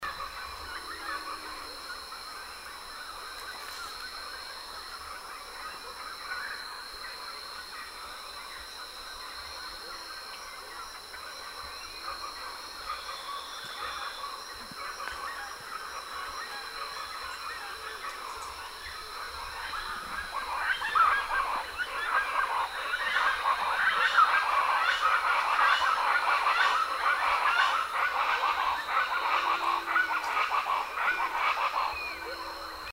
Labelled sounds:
Plain Chachalaca (Ortalis vetula)
- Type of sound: call
- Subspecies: vetula
- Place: Tikal National Park, old airstrip, Peten, Guatemala
- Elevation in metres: 240
- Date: 2013-03-11 05:30
- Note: Plenty of these guys going off at first light in forest on either side of the old airstrip